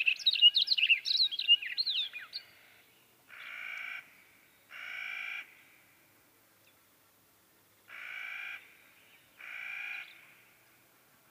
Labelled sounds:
Cassin's Finch (Haemorhous cassinii)
- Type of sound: song